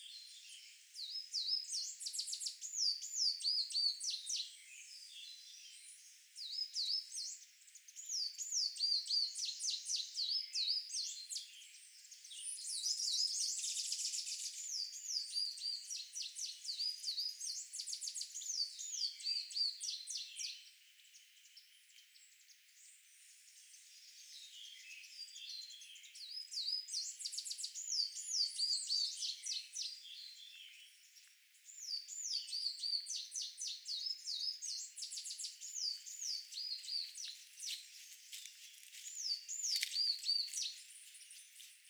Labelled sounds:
Choco Brushfinch (Atlapetes crassus)
- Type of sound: song